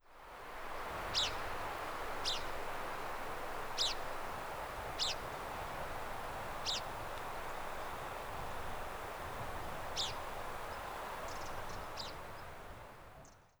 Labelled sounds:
Richard's Pipit (Anthus richardi)
- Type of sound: alarm call, flight call
- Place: Alvão (near Gouvães da Serra), Vila Pouca de Aguiar, Vila Real, Portugal
- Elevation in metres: 900
- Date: 2023-11-07 08:06
- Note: Same bird of the file XC840827